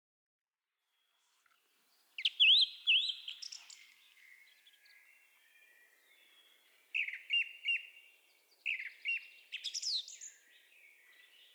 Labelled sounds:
Song Thrush (Turdus philomelos)
- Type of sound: song
- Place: Helgøya, Ringsaker, Hedmark, Norway
- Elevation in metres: 280
- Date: 2016-05-04 06:20